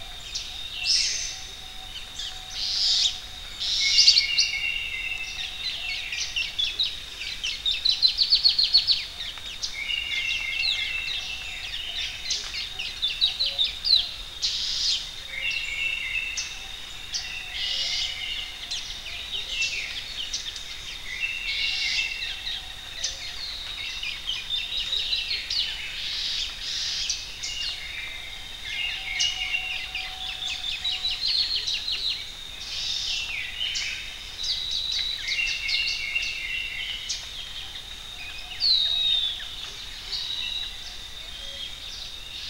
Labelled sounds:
Dot-winged Antwren (Microrhopias quixensis)
- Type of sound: song